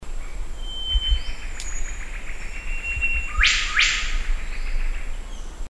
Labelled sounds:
Painted Quail-thrush (Cinclosoma ajax)
- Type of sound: song
- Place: Wasur National Park, Papua, Indonesia
- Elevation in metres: 50
- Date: 2009-07-13 17:00